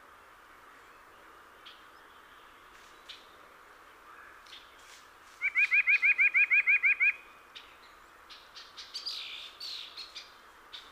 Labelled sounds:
White-breasted Nuthatch (Sitta carolinensis)
- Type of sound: song